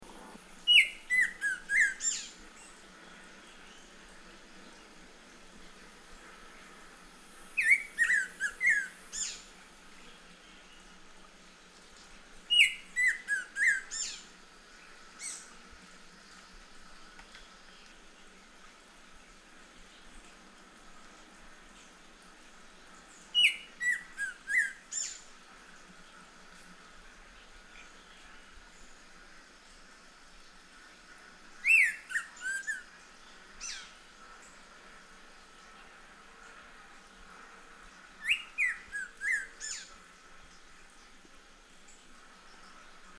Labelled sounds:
Black-throated Grosbeak (Saltator fuliginosus)
- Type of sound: song
- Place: Santos, São Paulo, Brazil
- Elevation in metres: 100
- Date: 2015-01-12 10:00